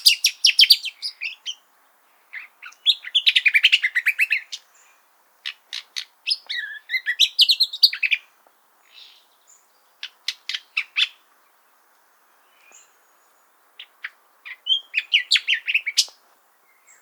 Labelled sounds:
Common Nightingale (Luscinia megarhynchos)
- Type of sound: song